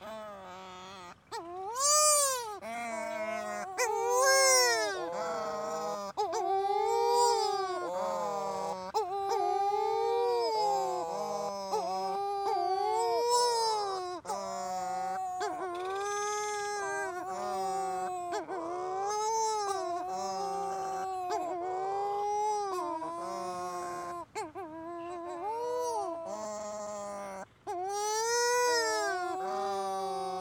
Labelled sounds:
Wedge-tailed Shearwater (Ardenna pacifica)
- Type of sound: call